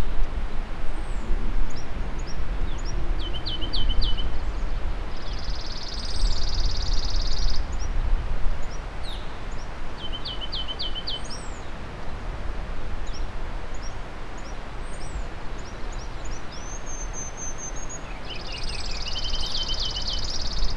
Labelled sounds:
Ruby-crowned Kinglet (Corthylio calendula)
- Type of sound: song